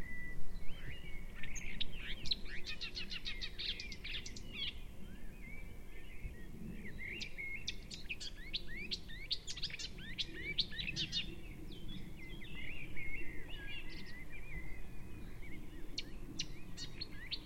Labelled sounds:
Marsh Warbler (Acrocephalus palustris)
- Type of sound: song